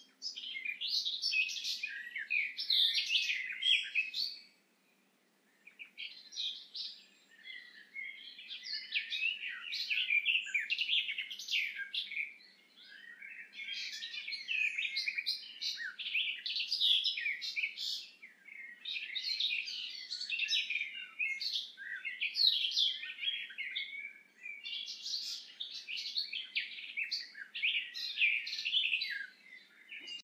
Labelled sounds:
Garden Warbler (Sylvia borin)
- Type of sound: song